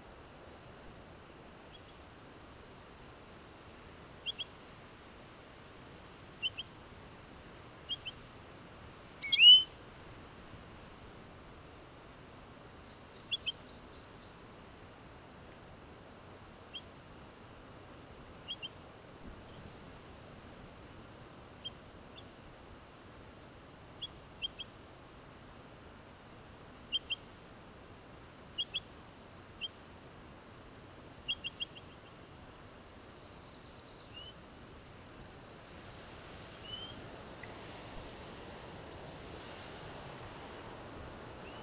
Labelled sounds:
Spectacled Finch (Callacanthis burtoni)
- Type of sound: call